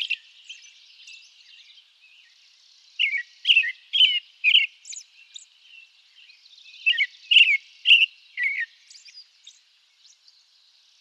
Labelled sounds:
American Robin (Turdus migratorius)
- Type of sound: song